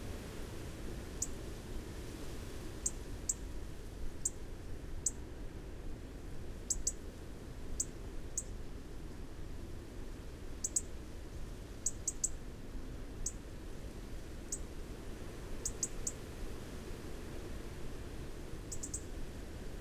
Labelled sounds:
European Robin (Erithacus rubecula)
- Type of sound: call